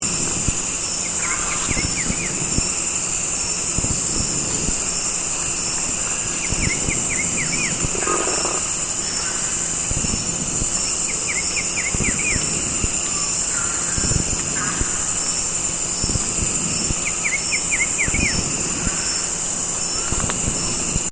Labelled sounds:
Streak-headed Honeyeater (Pycnopygius stictocephalus)
- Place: Mile 38, Freeport, Mimika, Papua, Indonesia
- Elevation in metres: 200
- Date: 2000-08-06 17:00